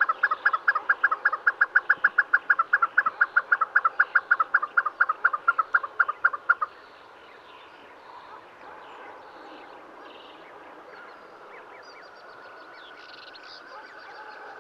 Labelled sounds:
Przevalski's Partridge (Alectoris magna)
- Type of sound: song